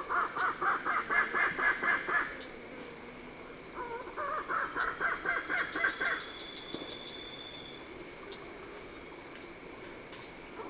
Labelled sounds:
Invisible Rail (Habroptila wallacii)
- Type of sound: song